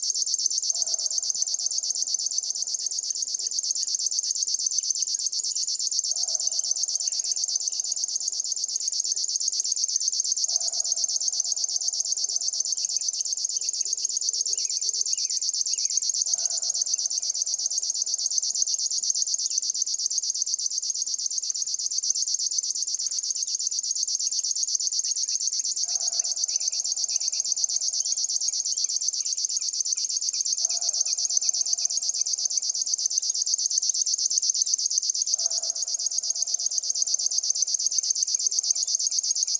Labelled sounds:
River Warbler (Locustella fluviatilis)
- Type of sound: song